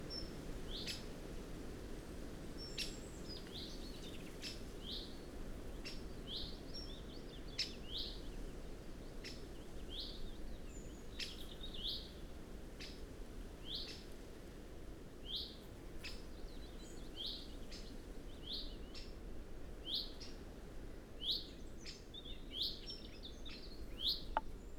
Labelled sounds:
Great Spotted Woodpecker (Dendrocopos major)
- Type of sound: call
- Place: Sedgemoor, Somerset, England, United Kingdom
- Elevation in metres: 0
- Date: 2017-05-12 13:04
- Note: Great spotted woodpecker call ... not filtered ... parabolic ... background noise